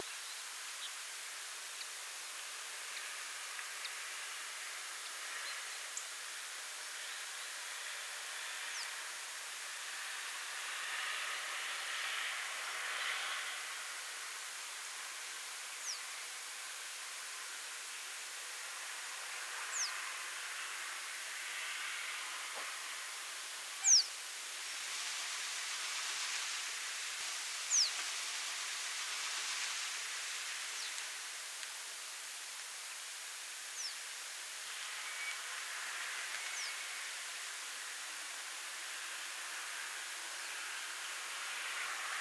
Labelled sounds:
Common Reed Bunting (Emberiza schoeniclus)
- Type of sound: flight call, nocturnal flight call
- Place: Solsonès (near Solsona), Lleida, Catalunya, Spain
- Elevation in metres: 700
- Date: 2020-12-06 07:30
- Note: Recorded using Sennheiser me 64 set up for NOCMIG night recording. Suburban habitat with groves and some fields